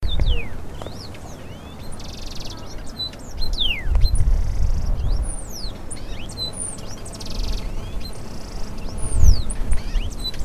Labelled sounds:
Common Rosefinch (Carpodacus erythrinus)
- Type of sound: subsong
- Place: Helgoland, Germany
- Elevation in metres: 25
- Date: 2011-06-04 13:09
- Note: soft subsong of 2nd-cy male